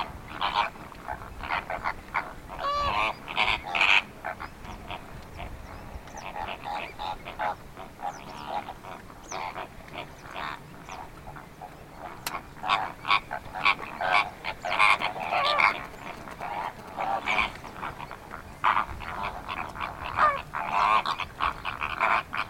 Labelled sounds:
Lesser Flamingo (Phoeniconaias minor)
- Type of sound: call